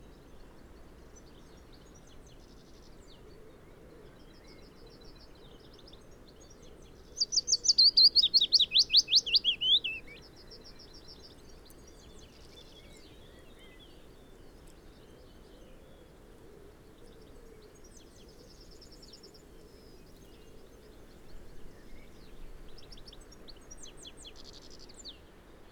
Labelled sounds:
Willow Warbler (Phylloscopus trochilus)
- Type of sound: song